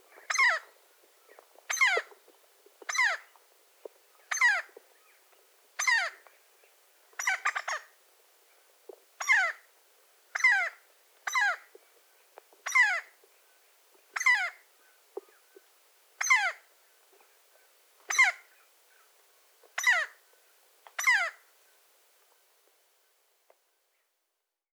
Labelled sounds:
Powerful Woodpecker (Campephilus pollens)
- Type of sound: call
- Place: Cresta San Lorenzo, Amazonas, Peru
- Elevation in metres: 3100
- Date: 2023-03-07 10:30